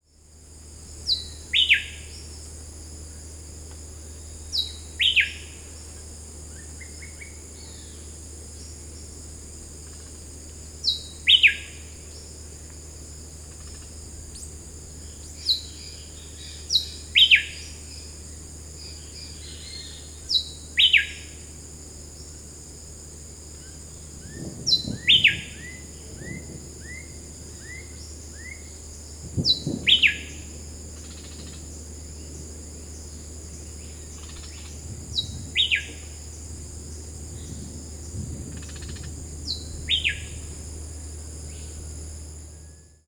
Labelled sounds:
Buff-breasted Wren (Cantorchilus leucotis)
- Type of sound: song
- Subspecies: albipectus
- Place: Iranduba, Amazonas, Brazil
- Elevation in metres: 20
- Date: 2020-03-14 08:30